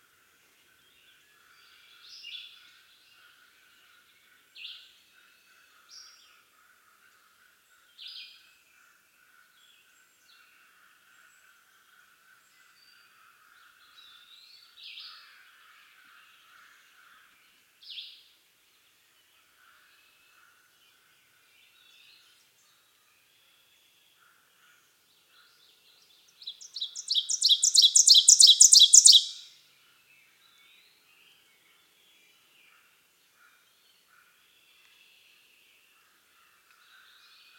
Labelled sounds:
Ovenbird (Seiurus aurocapilla)
- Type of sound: song